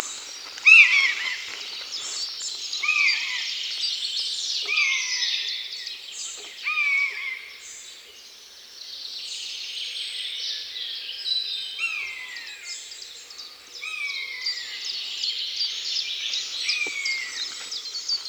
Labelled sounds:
Common Buzzard (Buteo buteo)
- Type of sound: call, flight call
- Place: Arrondissement de Rambouillet (near Gambaiseuil), Yvelines, Île-de-France, France
- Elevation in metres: 150
- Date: 2023-06-24 08:00